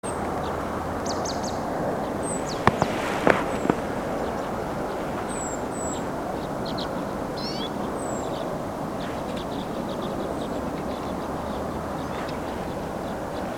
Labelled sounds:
Marsh Tit (Poecile palustris)
- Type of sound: warning shout at the sparrow hawk
- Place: Cheboksary, Gorod Cheboksary, Chuvashia Republic, Russian Federation
- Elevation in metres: 200
- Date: 2021-01-24 09:30